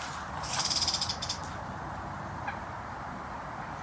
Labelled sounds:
Cetti's Warbler (Cettia cetti)
- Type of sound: call
- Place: Heslington East Campus, York, England, United Kingdom
- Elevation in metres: 10
- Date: 2023-01-21 12:00